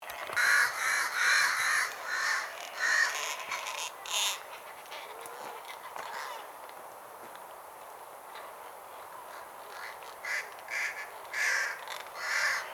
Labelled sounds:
Hispaniolan Palm Crow (Corvus palmarum)
- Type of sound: call
- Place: Sierra de Bhaoruco, Pedernales, Pedernales Province, Dominican Republic
- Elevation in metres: 1300
- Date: 2022-02-06 11:00
- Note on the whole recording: Small flock, about 10m away in montane pine forest